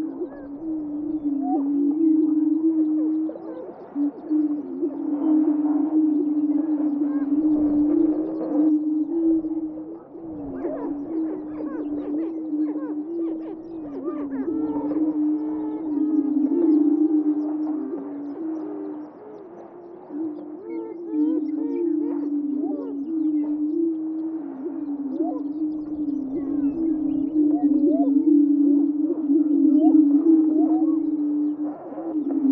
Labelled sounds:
Greater Prairie Chicken (Tympanuchus cupido)